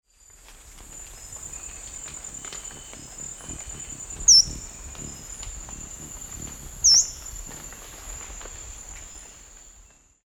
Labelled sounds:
White-whiskered Hermit (Phaethornis yaruqui)
- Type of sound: flight call
- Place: Esmeraldas: Playa de Oro, foothill zone ca. 7 km E of village, Río Santiago, Ecuador
- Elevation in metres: 150
- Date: 1997-04-22